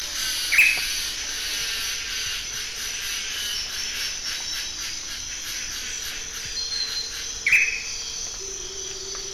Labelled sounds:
Black-faced Antthrush (Formicarius analis)
- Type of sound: call
- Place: Gareno Lodge, Napo, Ecuador
- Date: 2006-02-18 06:30
- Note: ID certainty 100%. (Archiv. tape 193 side A track 20 seq. A)